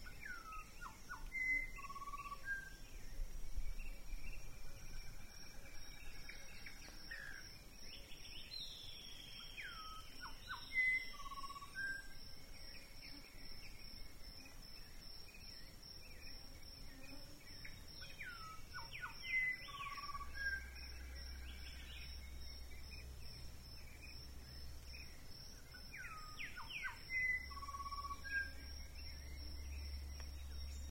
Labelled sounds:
Antioquia Wren (Thryophilus sernai)
- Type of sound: song